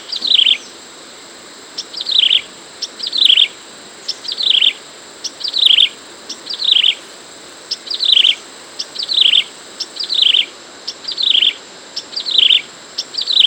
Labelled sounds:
Yellow-bellied Prinia (Prinia flaviventris)
- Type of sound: song